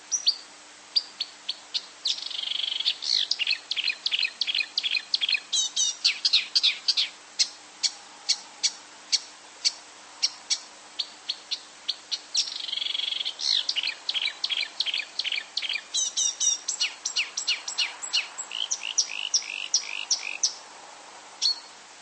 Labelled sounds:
Marsh Warbler (Acrocephalus palustris)
- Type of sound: song